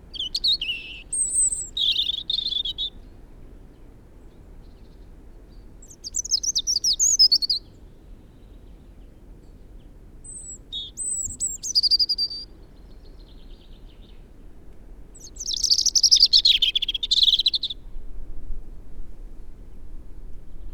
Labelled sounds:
European Robin (Erithacus rubecula)
- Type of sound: song